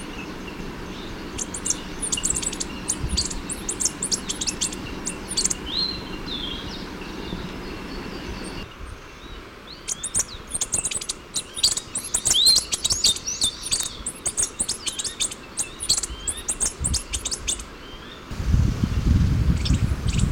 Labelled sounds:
Lacrimose Mountain Tanager (Anisognathus lacrymosus)
- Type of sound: song